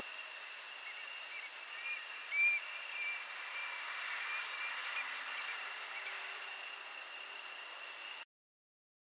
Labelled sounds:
Eurasian Stone-curlew (Burhinus oedicnemus)
- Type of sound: nocturnal flight call
- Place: Solsonès (near Solsona), Lleida, Catalunya, Spain
- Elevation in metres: 700
- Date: 2021-08-28 21:30